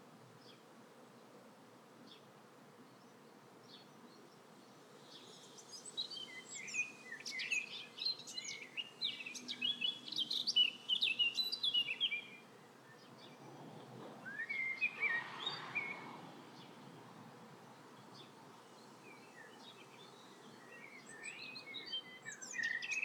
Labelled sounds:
Common Blackbird (Turdus merula)
- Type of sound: song